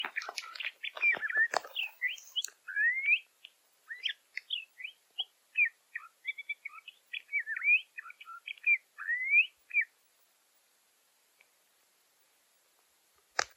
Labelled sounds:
LeConte's Thrasher (Toxostoma lecontei)
- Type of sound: song
- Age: adult
- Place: Fallon, Churchill County, Nevada, United States
- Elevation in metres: 1200
- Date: 2021-03-18 06:30
- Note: very far out of known species range, a pair was present and very well documented at this location for at least 2 breeding seasons in a row